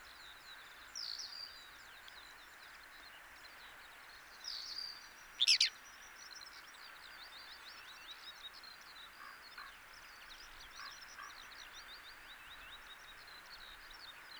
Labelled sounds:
Eurasian Skylark (Alauda arvensis)
- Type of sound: call